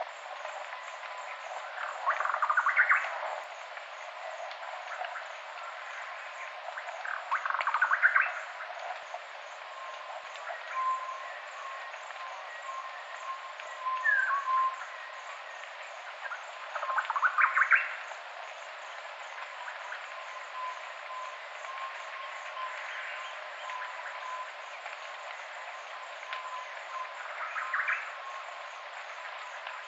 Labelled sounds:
Eastern Nicator (Nicator gularis)
- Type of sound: song
- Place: Arabuko-Sokoke Forest, Kenya
- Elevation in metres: 60
- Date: 2022-04-21 07:30
- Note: 4 strophes of song